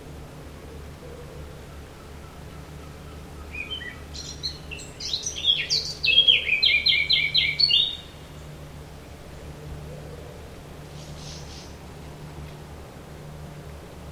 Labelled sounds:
Eurasian Blackcap (Sylvia atricapilla)
- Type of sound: song